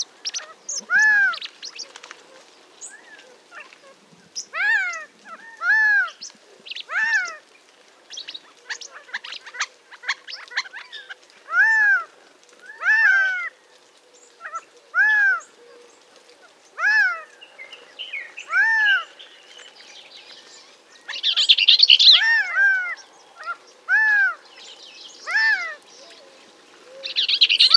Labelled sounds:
Gambel's Quail (Callipepla gambelii)